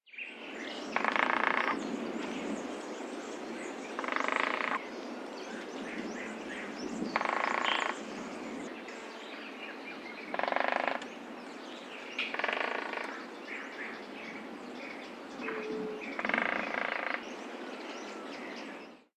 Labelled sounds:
Scarlet-backed Woodpecker (Veniliornis callonotus)
- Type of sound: drum
- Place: Bosque Pomac, Lambayeque, Peru
- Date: 2007-12-24 10:30
- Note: ID certainty 100%. (Archiv. tape 521 side A track 30 seq. A)